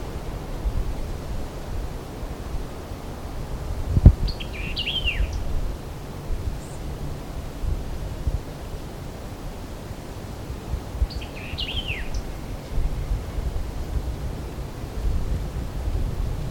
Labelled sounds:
White-eyed Vireo (Vireo griseus)
- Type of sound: song